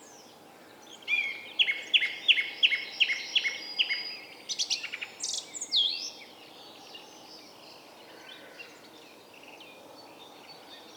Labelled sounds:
Song Thrush (Turdus philomelos)
- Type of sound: song